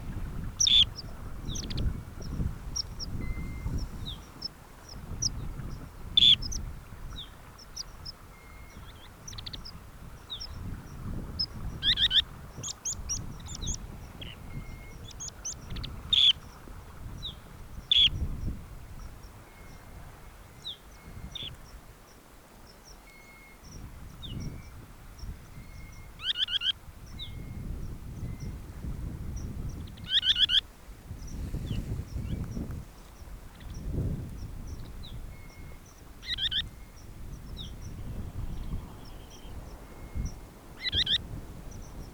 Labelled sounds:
Dunlin (Calidris alpina)
- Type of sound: alarm call, call
- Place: Vadsø, Finnmark, Norway
- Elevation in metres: 120
- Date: 2015-07-06 19:00